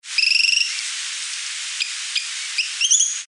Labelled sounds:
Eared Pygmy Tyrant (Myiornis auricularis)
- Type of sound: call
- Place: PN Iguazu-Macuco, Misiones, Argentina
- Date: 1998-08-09